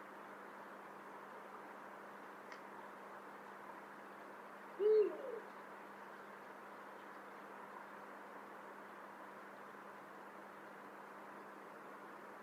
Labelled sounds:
Eurasian Eagle-Owl (Bubo bubo)